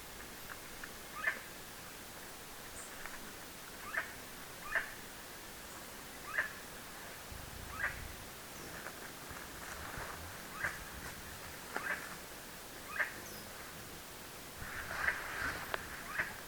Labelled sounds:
Colombian Chachalaca (Ortalis columbiana)
- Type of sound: call